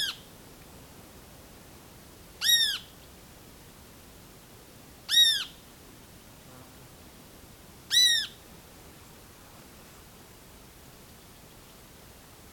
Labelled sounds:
Ocellated Tapaculo (Acropternis orthonyx)
- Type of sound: call